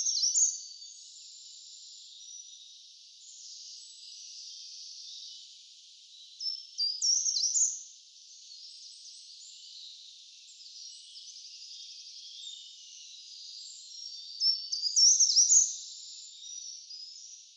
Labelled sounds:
Short-toed Treecreeper (Certhia brachydactyla)
- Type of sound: song